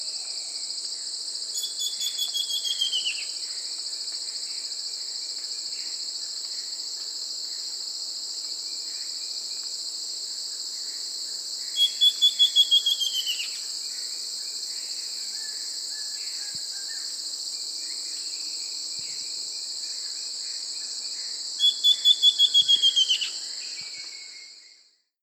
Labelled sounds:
Southern Chestnut-tailed Antbird (Sciaphylax hemimelaena)
- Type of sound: song
- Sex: male
- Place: Reserva Natural Palmarí, Rio Javarí, AM, Brazil
- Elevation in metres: 80
- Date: 2018-08-04 17:30